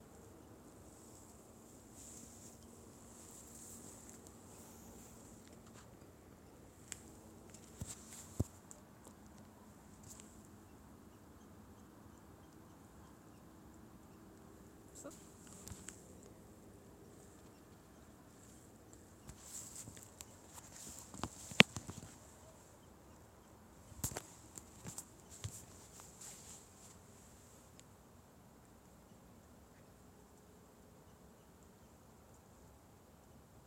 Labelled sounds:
Water Rail (Rallus aquaticus)
- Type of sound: call
- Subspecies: aquaticus
- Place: Gmina Przeciszów (near Przeciszów), Oświęcim County, Lesser Poland Voivodeship, Poland
- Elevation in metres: 220
- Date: 2022-10-31 10:10
- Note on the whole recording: habitat: reeds